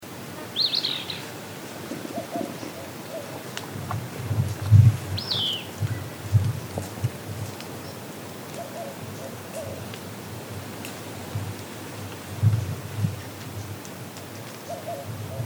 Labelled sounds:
Caribbean Elaenia (Elaenia martinica)
- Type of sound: song
- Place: Guánica State Forest, Guánica, Puerto Rico
- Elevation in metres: 190
- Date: 2014-03-08 09:04